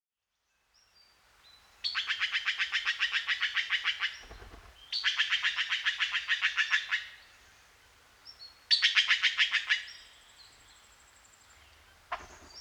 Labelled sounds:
Yellow-billed Blue Magpie (Urocissa flavirostris)
- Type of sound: call
- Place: near Mangengoth, Helambu region, Nepal
- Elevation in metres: 3300
- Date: 2023-03-09 09:00